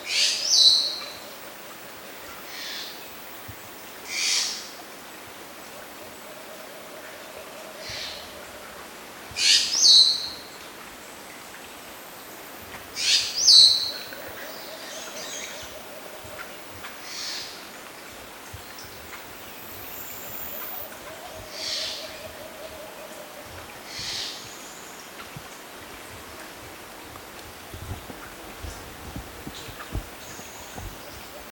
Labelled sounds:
Tablas Drongo (Dicrurus menagei)
- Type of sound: song